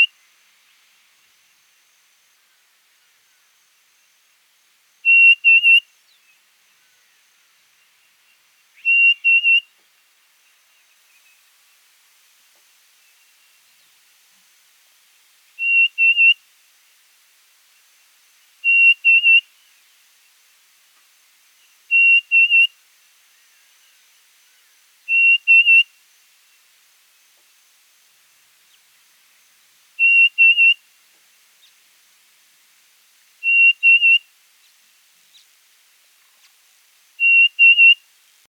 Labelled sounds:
Rufous-naped Lark (Mirafra africana)
- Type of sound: song